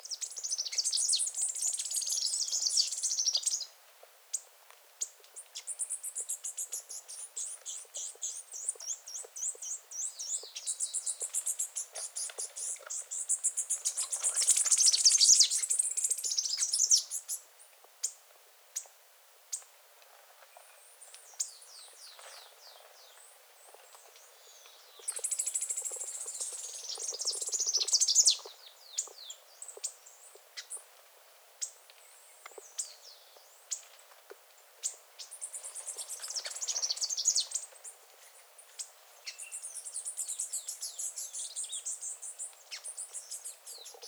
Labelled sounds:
Citrine Warbler (Myiothlypis luteoviridis)
- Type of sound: song
- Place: Reserva Tapichalaca, Valladolid, Zamora-Chinchipe, Ecuador
- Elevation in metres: 2500
- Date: 2023-03-23 10:30